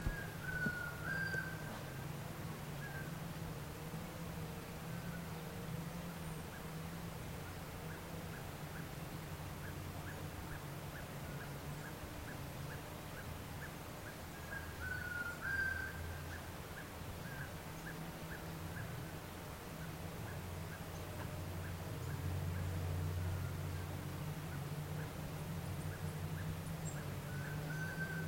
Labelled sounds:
Chestnut-crowned Antpitta (Grallaria ruficapilla)
- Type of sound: song
- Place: San Juan de Pasto, Corregimiento de Daza, Nariño, Colombia
- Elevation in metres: 2800
- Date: 2005-10-21 8:30